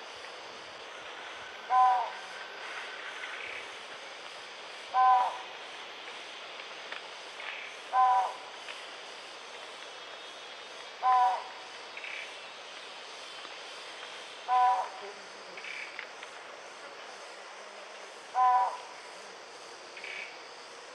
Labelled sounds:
Broad-billed Motmot (Electron platyrhynchum)